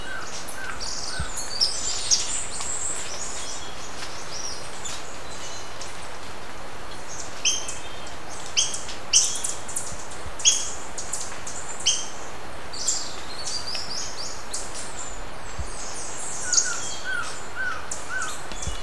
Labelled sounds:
Variegated Bristle Tyrant (Pogonotriccus poecilotis)
- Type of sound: call
- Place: Parque Regional Barbas-Bremen, Filandia, Quindio. Sector Bremen-La Popa, Colombia
- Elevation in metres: 1800
- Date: 2007-11-04 08:00